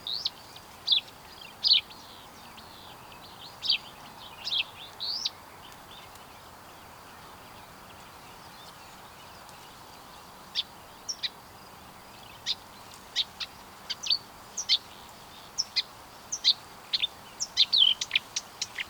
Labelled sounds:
Marsh Warbler (Acrocephalus palustris)
- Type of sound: song